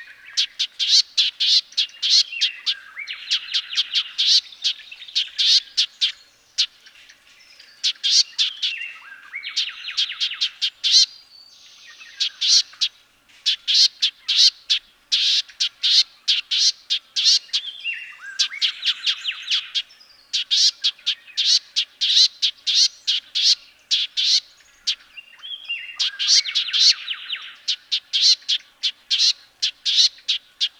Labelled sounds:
Variable Sunbird (Cinnyris venustus)
- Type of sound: call